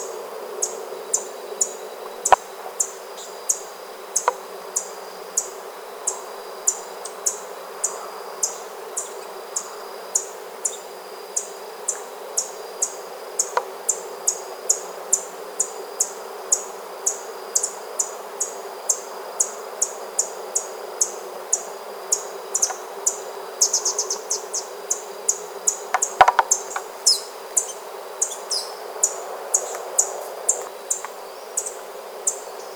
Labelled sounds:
Guira Tanager (Hemithraupis guira)